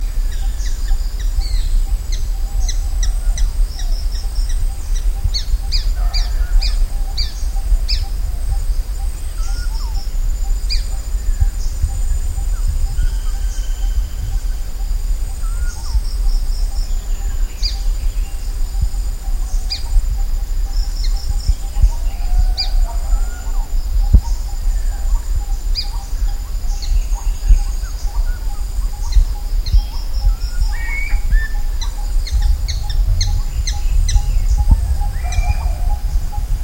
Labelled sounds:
Grey-rumped Treeswift (Hemiprocne longipennis)
- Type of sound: call
- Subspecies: longipennis
- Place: Rawa Danau, Padarincang, Serang, Banten, Indonesia
- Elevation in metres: 90
- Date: 1988-09-24 16:29